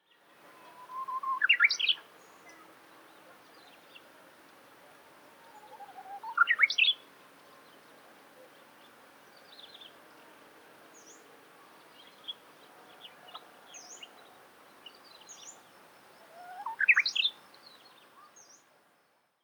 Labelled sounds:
Manchurian Bush Warbler (Horornis canturians)
- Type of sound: song
- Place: Hat Kanxa, Vientiane Prefecture, Laos
- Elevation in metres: 170
- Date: 2021-02-24 07:15
- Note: Continuing bird, same as XC621216 and XC621203